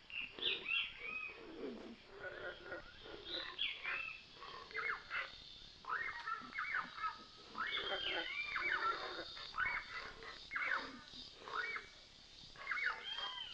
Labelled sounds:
Hoatzin (Opisthocomus hoazin)
- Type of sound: call